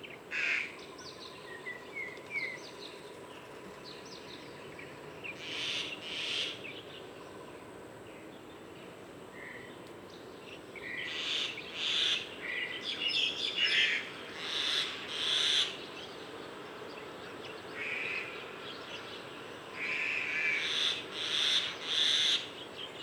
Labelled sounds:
Black-collared Starling (Gracupica nigricollis)
- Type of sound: call